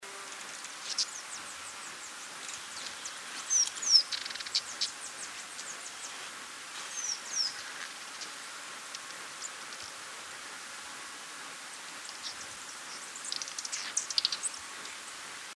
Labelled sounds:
Red-tailed Comet (Sappho sparganurus)
- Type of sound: flight call
- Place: La Siberia, Santa Cruz, Bolivia
- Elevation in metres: 3100
- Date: 2021-02-22 15:48